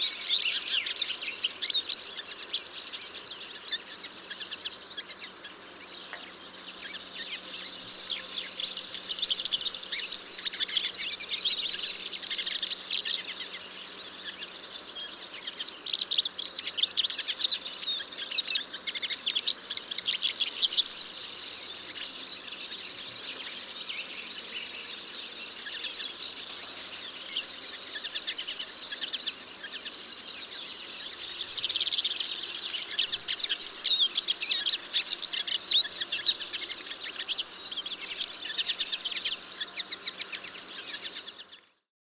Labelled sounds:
Black-chinned Siskin (Spinus barbatus)
- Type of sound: song